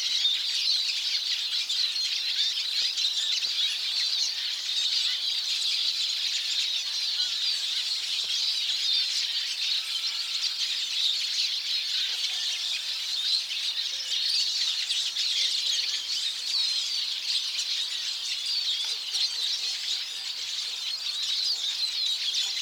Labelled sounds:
Eurasian Siskin (Spinus spinus)